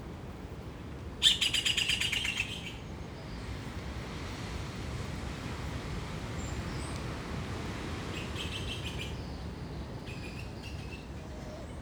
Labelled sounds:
Hispaniolan Woodpecker (Melanerpes striatus)
- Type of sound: call
- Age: adult
- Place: Playa Dorada, Puerto Plata, Puerto Plata, Dominican Republic
- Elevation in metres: 0
- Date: 2022-04-30 07:30
- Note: These were superabundant practically everywhere, much more so than any woodpecker on the North American mainland. Perhaps this is because it fills more ecological niches on an island with fewer overall species. I recorded very many, but this is one of the best examples. I may upload more to show the surprising amount of variation in the rhythm, tone, and pitch of their classic rattle or chatter